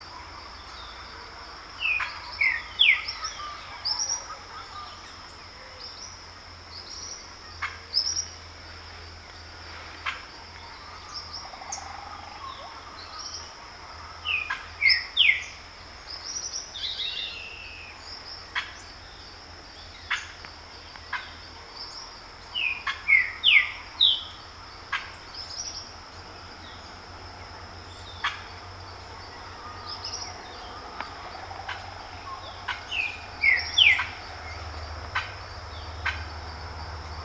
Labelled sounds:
Streaked Saltator (Saltator striatipectus)
- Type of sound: song
- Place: La Soledad Tunnel, 20 km NW Barinitas, Barinas, Venezuela
- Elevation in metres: 1600
- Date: 2011-03-02 09:00